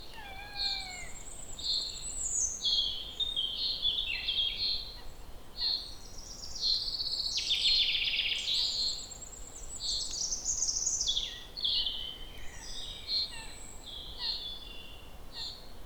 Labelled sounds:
Common Buzzard (Buteo buteo)
- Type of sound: call
- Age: adult
- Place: Arrondissement de Poitiers (near Quinçay), Vienne, Nouvelle-Aquitaine, France
- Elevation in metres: 130
- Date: 2023-06-16 17:00
- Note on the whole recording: Various calls close to the nest